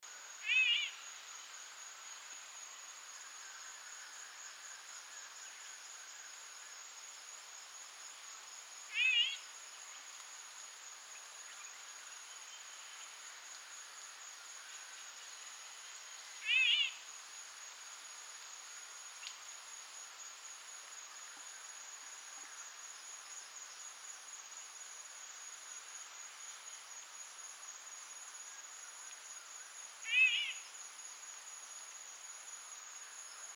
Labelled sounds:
Grey-eyed Bulbul (Iole propinqua)
- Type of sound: call
- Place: Khao Yai National Park, Nakhon Ratchasima, Thailand
- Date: 2012-12-10 16:30
- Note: Bird in canopy along first km of Radar Road